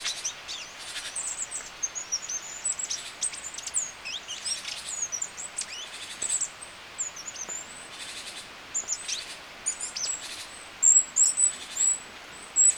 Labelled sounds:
Goldcrest (Regulus regulus)
- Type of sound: call, song, subsong
- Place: Tärnan, Uppland, Sweden
- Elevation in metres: 70
- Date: 2017-03-16 07:00
- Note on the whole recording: Subsong